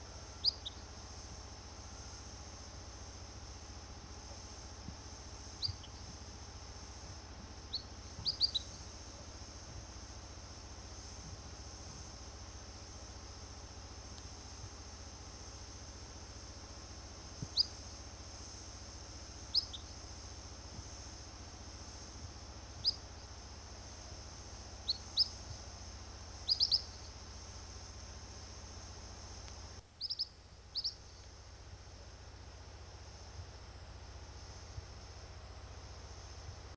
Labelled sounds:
Tropical Kingbird (Tyrannus melancholicus)
- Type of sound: call